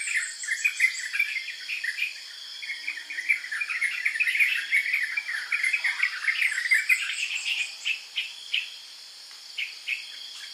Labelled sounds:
Yellow-vented Bulbul (Pycnonotus goiavier)
- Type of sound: song